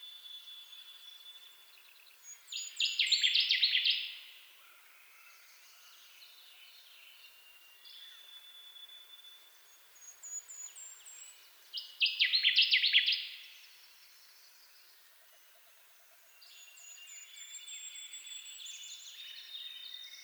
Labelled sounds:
Connecticut Warbler (Oporornis agilis)
- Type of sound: song